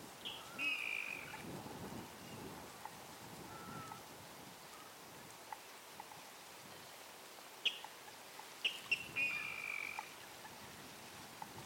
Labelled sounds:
Water Rail (Rallus aquaticus)
- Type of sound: song